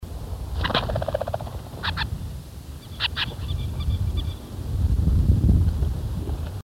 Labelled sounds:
Puna Snipe (Gallinago andina)
- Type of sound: flight call
- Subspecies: andina
- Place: Amazonas: above Leimebamba between Leimebamba and Abra Barro Negro, Peru
- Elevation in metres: 3085
- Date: 2003-07-15 15:05